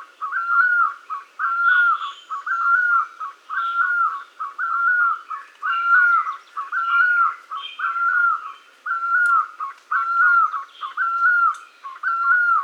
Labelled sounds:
Great Barbet (Psilopogon virens)
- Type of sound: duet